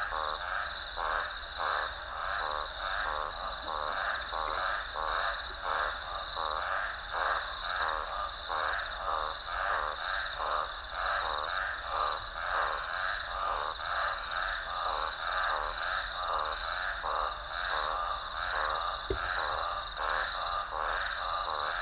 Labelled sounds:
Garman's Toad (Sclerophrys garmani)
- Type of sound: advertisement call